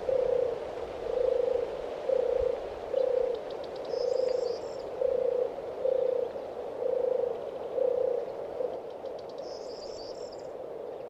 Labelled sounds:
European Turtle Dove (Streptopelia turtur)
- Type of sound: song